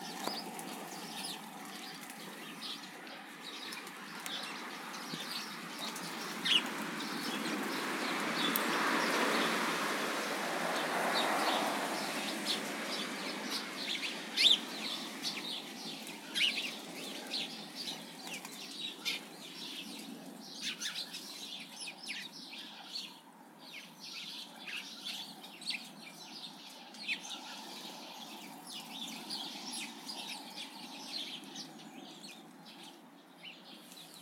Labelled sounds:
House Sparrow (Passer domesticus)
- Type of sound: song
- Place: Bobingen / Schwettinger -in Bayern, Germany
- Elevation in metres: 516
- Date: 2018-10-08 10:00
- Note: " a flock" -- in a smaller forest... [and way back home ...on farmlands] -- by walk of me {moved with my rollator} ... now-time/day: Monday 08.10.2018--??O'clock.MEZ place: (( KUSApoleWOIDmitTEbisWertacAue-Pole-S-25 )) . here:... now at rim of farmlands to village habitat . - same flock is XC498224 and XC589370 ... [month10!!-year2018-walks-µ] .... all birds of this 08.Octob.18 walking tour see here . ..... Plus some other walks in this wood area in October 2018..see here